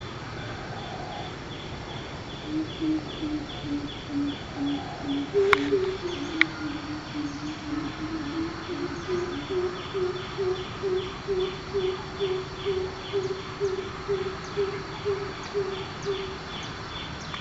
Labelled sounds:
Greater Coucal (Centropus sinensis)
- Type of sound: song
- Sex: male
- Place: Lao Cai, Vietnam
- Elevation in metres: 120
- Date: 2009-04-08